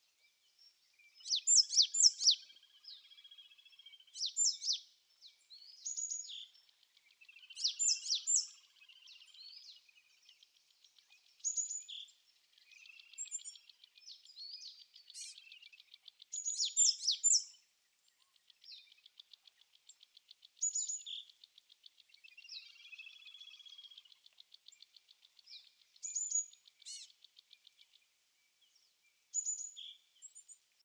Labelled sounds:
Yellow-bellied Tit (Pardaliparus venustulus)
- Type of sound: song